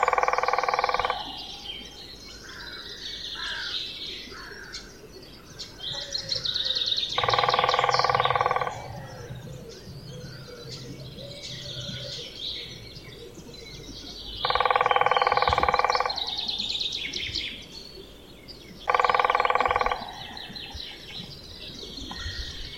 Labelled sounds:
Lesser Spotted Woodpecker (Dryobates minor)
- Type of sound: drumming